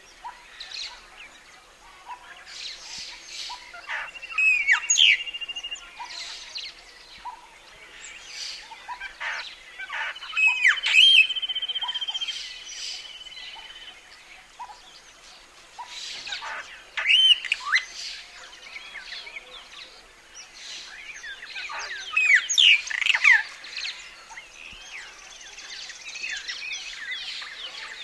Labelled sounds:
Rüppell's Starling (Lamprotornis purpuroptera)
- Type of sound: song